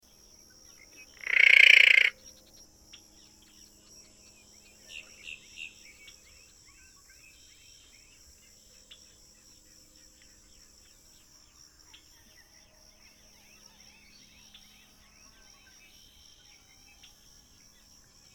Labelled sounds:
King Rail (Rallus elegans)
- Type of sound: call
- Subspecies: elegans
- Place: Emeralda Marsh Conservation Area, Lake Co., Florida, United States
- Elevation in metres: 18
- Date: 2012-05-22 07:40
- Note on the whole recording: calls from a bird that I flushed off the side of an embankment and that flew to the edge of the marsh. While giving these calls it sat there with it's head and neck out of the marsh. This individual looked very bright to me, so possibly a male bird?